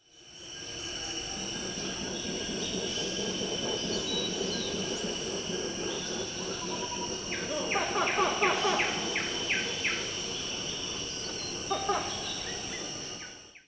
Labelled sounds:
Wrinkled Hornbill (Rhabdotorrhinus corrugatus)
- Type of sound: call
- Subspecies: rugosus
- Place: Taman Negara, Sungai Relau, Merapoh, Pahang, Malaysia
- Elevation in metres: 180
- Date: 2014-03-04 09:00